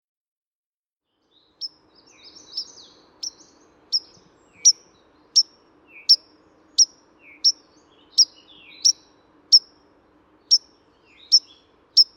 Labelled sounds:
White-throated Sparrow (Zonotrichia albicollis)
- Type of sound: call
- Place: Fraser-Fort George E (near Hixon), Fraser-Fort George, British Columbia, Canada
- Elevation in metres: 600
- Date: 2018-06-23 08:00
- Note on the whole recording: White-throated Sparrow calling from a tree in the undergrowth immediately above me